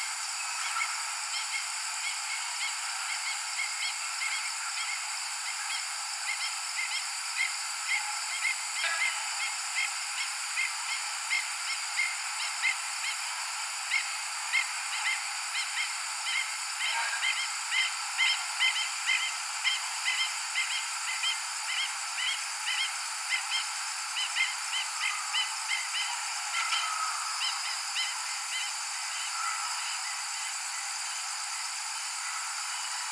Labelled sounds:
Black-necked Stilt (Himantopus mexicanus)
- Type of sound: nocturnal flight call
- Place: Privanzas Los Mochis Ahome, Sinaloa, Mexico
- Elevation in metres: 10
- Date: 2019-08-09 21:30
- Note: 21 D mic